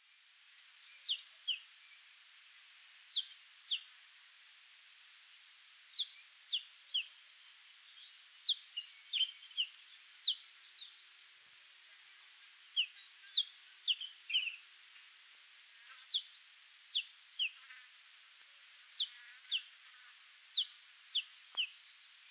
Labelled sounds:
Scarlet-chested Sunbird (Chalcomitra senegalensis)
- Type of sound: song
- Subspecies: acik
- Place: Gashiga, Garoua, North, Cameroon
- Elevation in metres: 340
- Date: 2017-06-11 13:00